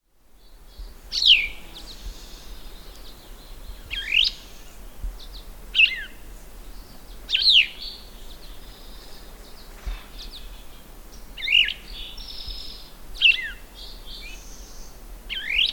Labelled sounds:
Plumbeous Vireo (Vireo plumbeus)
- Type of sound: song
- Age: adult
- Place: Sawmill Flats Campground, Sierra Ancha, Gila County, Arizona, United States
- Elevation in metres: 1800
- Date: 2022-07-17 07:19